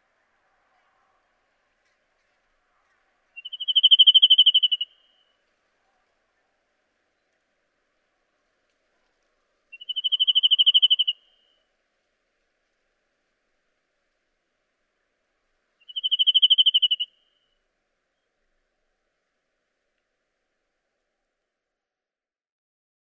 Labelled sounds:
White-browed Treecreeper (Climacteris affinis)
- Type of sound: song